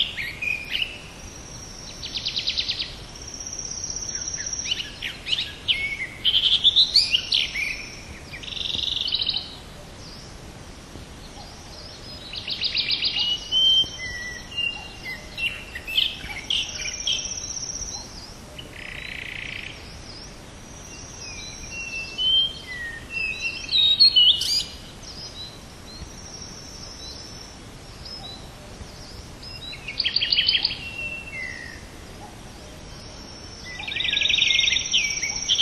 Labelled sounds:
White-throated Rock Thrush (Monticola gularis)
- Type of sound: song